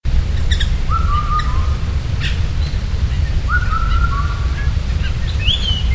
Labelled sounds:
Indian Cuckoo (Cuculus micropterus)
- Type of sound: song
- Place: Hunan province Yueyang Dong Ting Lake, China
- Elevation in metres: 30
- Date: 2010-06-12